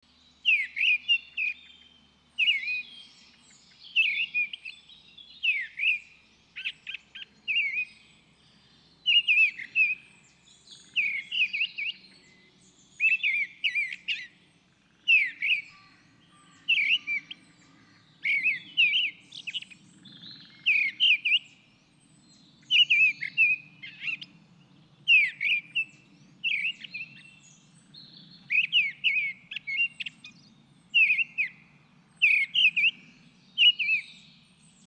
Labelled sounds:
Mistle Thrush (Turdus viscivorus)
- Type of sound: song
- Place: Forêt Domaniale de Rambouillet (near Saint-Léger-en-Yvelines), Yvelines, Île-de-France, France
- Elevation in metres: 160
- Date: 1993-03-12 10:00